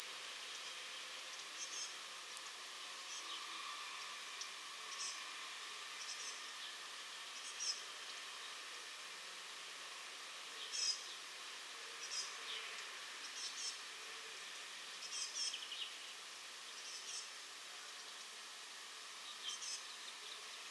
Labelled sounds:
Eurasian Blue Tit (Cyanistes caeruleus)
- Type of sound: call
- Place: Plaça Vila VNG - Catalunya, Spain
- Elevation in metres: 20
- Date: 2022-04-03 08:40